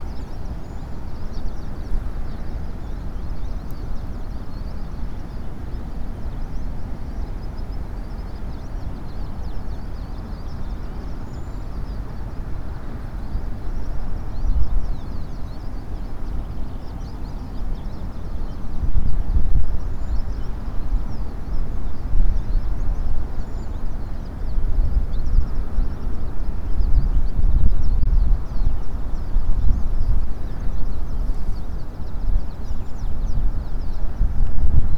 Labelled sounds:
Atlantic Canary (Serinus canaria)
- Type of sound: call, flight call, song
- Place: Punta del Hidalgo (La Laguna), Tenerife, Canary Islands, Spain
- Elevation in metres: 10
- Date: 2023-01-04 10:00